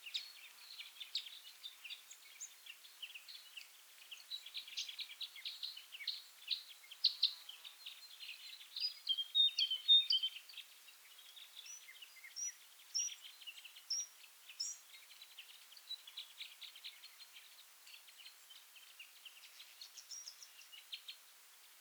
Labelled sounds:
Red Crossbill (Loxia curvirostra)
- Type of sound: call